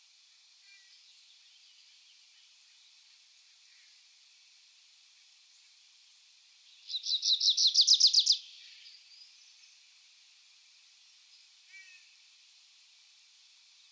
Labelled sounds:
Grace's Warbler (Setophaga graciae)
- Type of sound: song